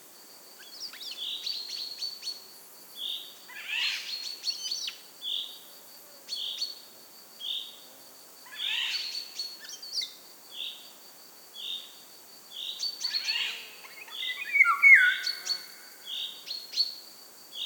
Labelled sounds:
Eurasian Golden Oriole (Oriolus oriolus)